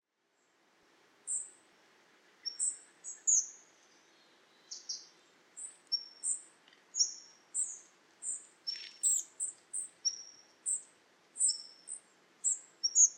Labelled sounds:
Spotted Flycatcher (Muscicapa striata)
- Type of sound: call
- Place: Kåddis, Umeå, Västerbottens län, Sweden
- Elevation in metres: 60
- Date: 2023-07-20 06:00